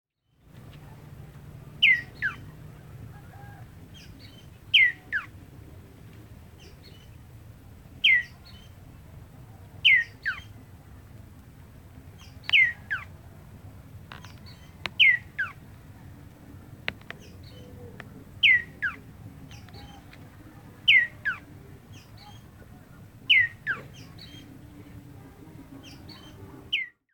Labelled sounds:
Long-billed Wren (Cantorchilus longirostris)
- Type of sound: song
- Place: Brazil riacho do olho dágua mago-Pão de Açúcar-Alagoas-Brasil, Brazil
- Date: 2012-03-10